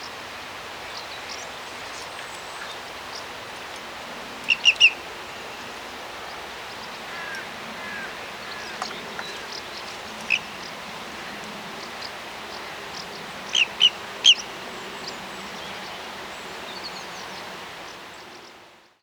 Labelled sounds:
Common Greenshank (Tringa nebularia)
- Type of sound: flight call
- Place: Burston Marsh, Staffordshire, England, United Kingdom
- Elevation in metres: 80
- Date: 2021-09-24 11:00
- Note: A passage migrant, settled on site for 2 days, associating closely with a Ruff (recording made whilst both birds were in flight)